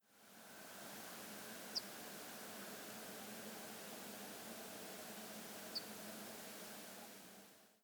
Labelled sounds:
Yellowhammer (Emberiza citrinella)
- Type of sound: flight call, nocturnal flight call
- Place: Tychy Hetmańska (near Tychy), Tychy, śląskie, Poland
- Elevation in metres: 260
- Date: 2019-11-12 03:29